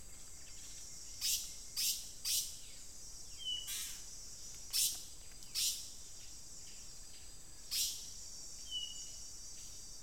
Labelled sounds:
Blue-billed Malimbe (Malimbus nitens)
- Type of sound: call
- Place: Lompole, Bandundu, Mai-Ndombe, Congo (Democratic Republic)
- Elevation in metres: 360
- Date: 2022-12-17